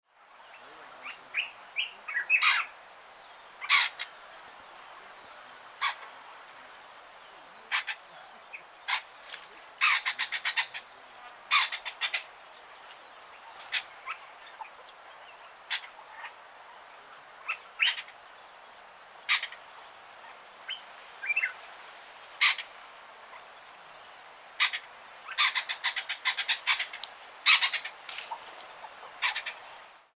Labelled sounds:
Anchieta's Barbet (Stactolaema anchietae)
- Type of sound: call
- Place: Lavushi Manda NP, Muchinga Province, Zambia
- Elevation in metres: 1300
- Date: 2021-02-02 00:00
- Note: social interaction towards conspecifics and other species. During feeding in fruiting fig tree at Entrance gate (Fibishi)